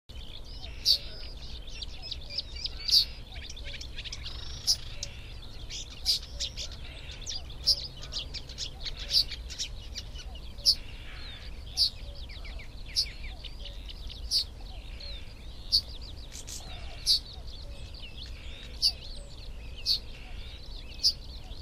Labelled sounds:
Yellowhammer (Emberiza citrinella)
- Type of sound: call
- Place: Dahme-Spreewald (near Heidesee), Brandenburg, Germany
- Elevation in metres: 40
- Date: 2018-05-28 05:10